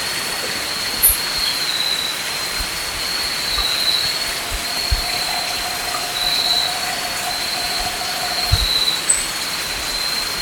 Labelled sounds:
Middle American Screech Owl (Megascops guatemalae)
- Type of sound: song